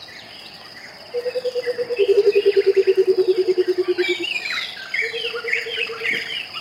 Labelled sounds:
Senegal Coucal (Centropus senegalensis)
- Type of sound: call
- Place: Kasane, Chobe, North-West District, Botswana
- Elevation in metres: 950
- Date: 2016-12-11 05:30
- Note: Two birds heard calling in the dawn chorus at a campsite beside the Chobe River